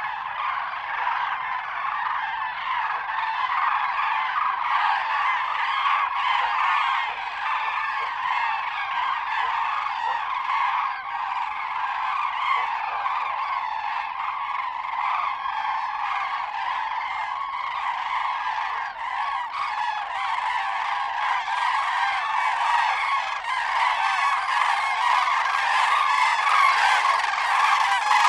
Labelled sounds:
Common Crane (Grus grus)
- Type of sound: flight call